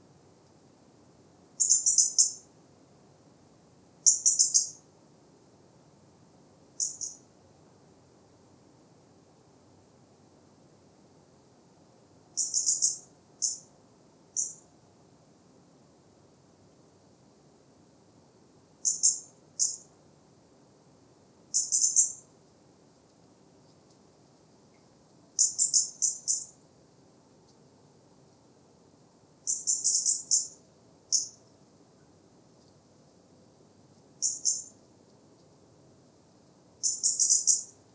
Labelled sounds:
European Robin (Erithacus rubecula)
- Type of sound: call